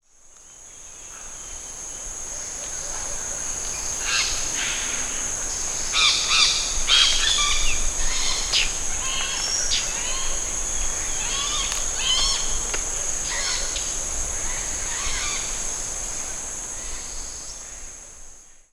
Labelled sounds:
Blue-crowned Racket-tail (Prioniturus discurus)
- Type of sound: call
- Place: PICOP, Philippines
- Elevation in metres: 150